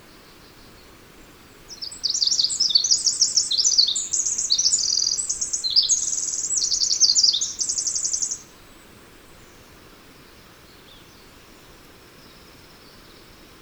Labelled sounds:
Pacific Wren (Troglodytes pacificus)
- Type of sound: song